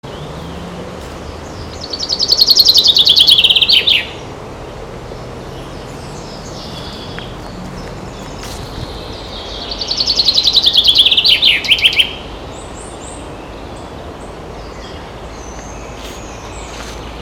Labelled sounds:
Common Chaffinch (Fringilla coelebs)
- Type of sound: song
- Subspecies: coelebs
- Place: Cheboksary, gorod Cheboksary, Chuvashskaya Respublika, Russian Federation
- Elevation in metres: 70
- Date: 2015-06-05 14:00